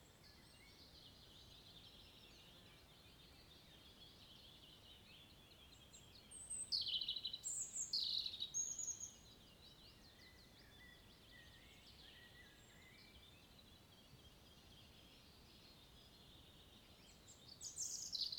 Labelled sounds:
European Robin (Erithacus rubecula)
- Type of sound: song